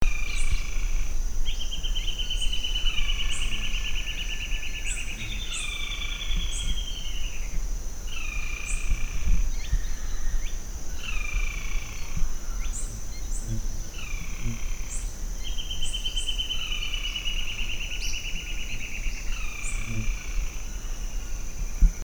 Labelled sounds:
White-browed Antbird (Myrmoborus leucophrys)
- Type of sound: song
- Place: Ramal Icuriã, Assis Brasil, Acre, Brazil
- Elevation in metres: 320
- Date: 2013-06-26 06:30